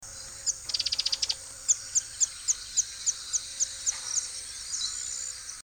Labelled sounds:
Brown Firefinch (Lagonosticta nitidula)
- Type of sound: call
- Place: Ntanda Cottage, Chingola, Copperbelt Province, Zambia
- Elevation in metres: 1300
- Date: 2024-01-06